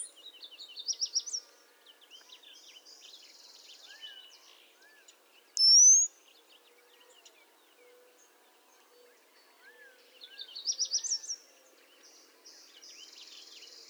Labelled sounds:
Brown-headed Cowbird (Molothrus ater)